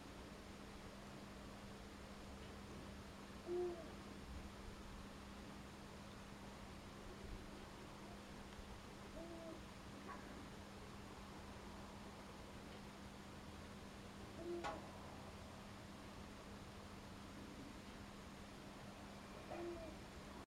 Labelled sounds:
Long-eared Owl (Asio otus)
- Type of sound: song